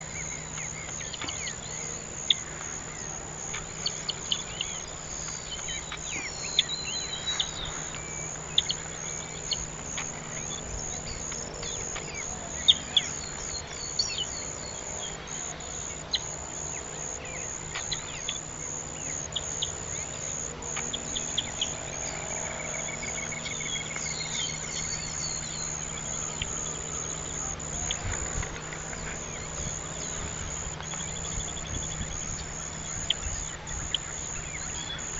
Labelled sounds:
Rusty-flanked Crake (Laterallus levraudi)
- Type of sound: alarm call, call
- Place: Bachaquero, Venezuela
- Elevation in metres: 0
- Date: 2011-03-16 08:30